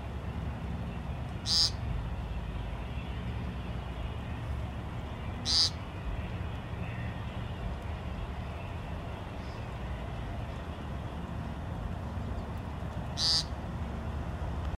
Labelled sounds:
American Woodcock (Scolopax minor)
- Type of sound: call